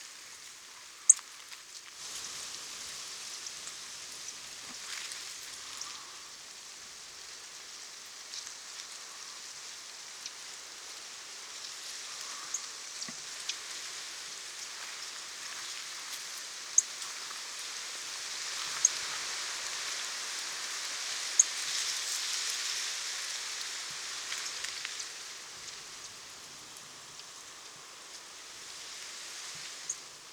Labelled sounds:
Little Bunting (Emberiza pusilla)
- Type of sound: call
- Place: Argalant, Töv, Mongolia
- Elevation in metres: 1200
- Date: 2022-09-10 08:00